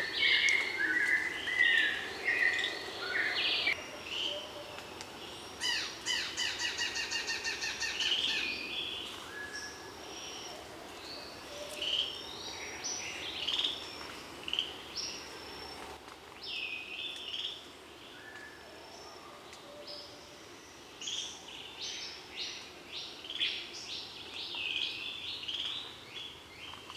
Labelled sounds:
Grey-hooded Flycatcher (Mionectes rufiventris)
- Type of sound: song